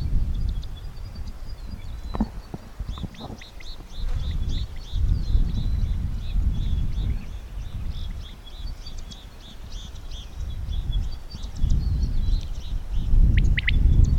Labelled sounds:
Common Quail (Coturnix coturnix)
- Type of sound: call